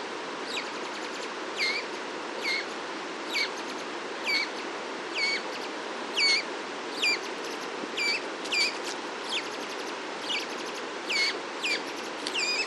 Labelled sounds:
New Caledonian Cuckooshrike (Edolisoma anale)
- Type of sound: begging call